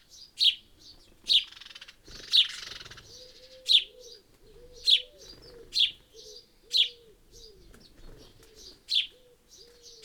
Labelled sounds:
Eurasian Tree Sparrow (Passer montanus)
- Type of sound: call